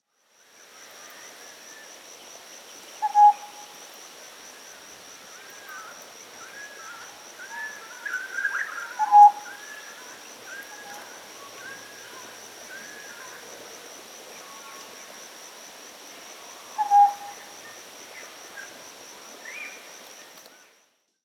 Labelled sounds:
Black-backed Butcherbird (Cracticus mentalis)
- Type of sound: call
- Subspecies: kempi
- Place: Artemis Station, Queensland, Australia
- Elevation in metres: 110
- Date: 2018-08-28 09:00